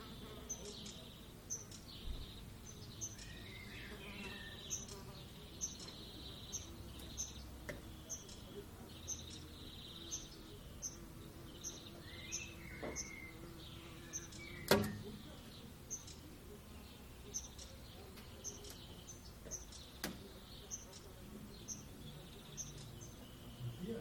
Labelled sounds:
Black Redstart (Phoenicurus ochruros)
- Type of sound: begging call, call
- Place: Region Hannover (near Uetze), Niedersachsen, Germany
- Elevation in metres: 60
- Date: 2021-06-01 14:25
- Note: Tascam DR-05X – recording not modified. Habitat: village gardens. Adult birds calling for their young birds